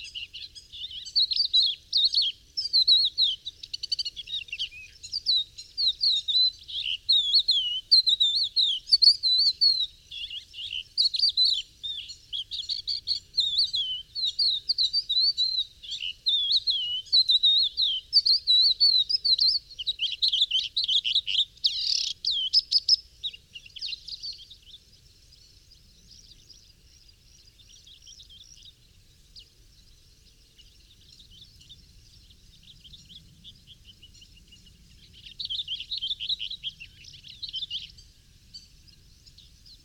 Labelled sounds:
Crested Lark (Galerida cristata)
- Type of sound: song